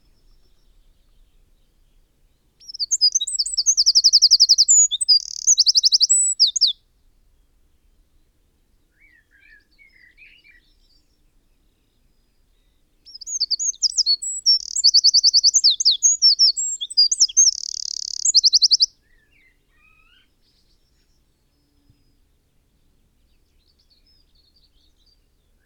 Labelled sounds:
Eurasian Wren (Troglodytes troglodytes)
- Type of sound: song
- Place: Ryedale District (near Helperthorpe), North Yorkshire, England, United Kingdom
- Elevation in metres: 80
- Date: 2014-05-26 08:50